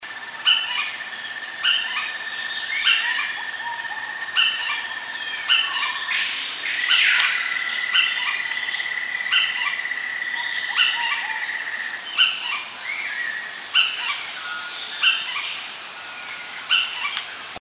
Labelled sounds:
Ruddy Spinetail (Synallaxis rutilans)
- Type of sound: song
- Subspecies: rutilans
- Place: Serra dos Carajás, PA, Brazil
- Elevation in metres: 700
- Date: 2006-01-23 09:45